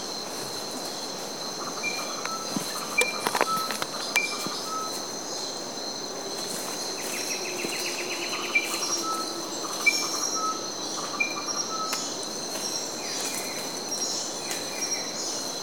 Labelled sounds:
Song Wren (Cyphorhinus phaeocephalus)
- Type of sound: song